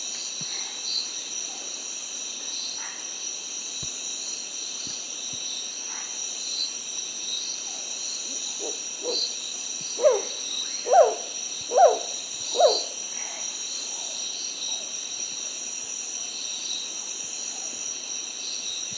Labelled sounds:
Mottled Owl (Strix virgata)
- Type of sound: song